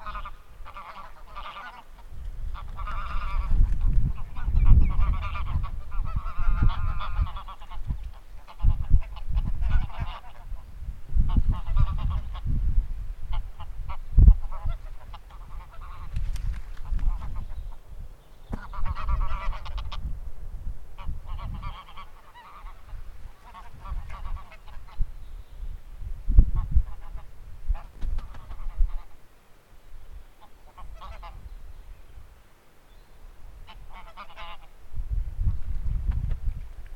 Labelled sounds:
Greylag Goose (Anser anser)